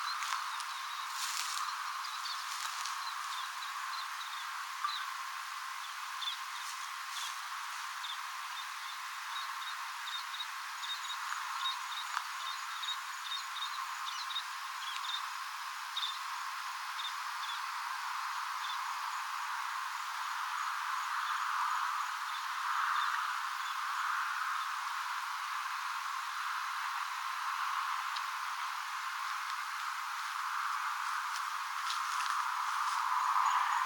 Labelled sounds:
Least Tern (Sternula antillarum)
- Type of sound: flight call
- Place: Lake Wales, Polk County, Florida, United States
- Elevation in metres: 60
- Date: 2018-04-14 20:00
- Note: Flight calls from a group of unseen birds flying high overhead. A flock had flown over a few minutes earlier that was low enough to be visible, but I was never able to visually locate the birds that I recorded